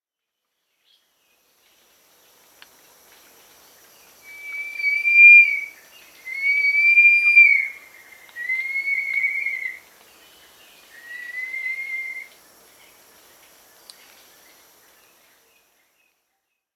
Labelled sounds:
Crested Partridge (Rollulus rouloul)
- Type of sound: song
- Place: Belian Camp, Maliau Basin, Sabah, Malaysia
- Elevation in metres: 220
- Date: 2015-07-27 08:00